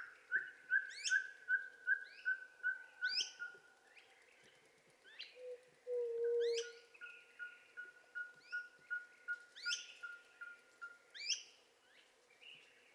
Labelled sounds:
Nutting's Flycatcher (Myiarchus nuttingi)
- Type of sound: dawn song